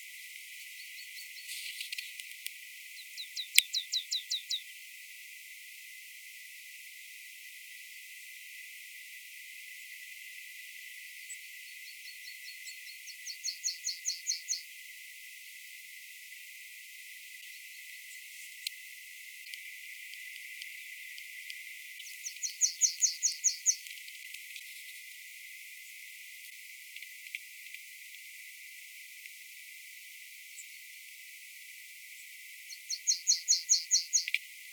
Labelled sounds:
White-capped Bunting (Emberiza stewarti)
- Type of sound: song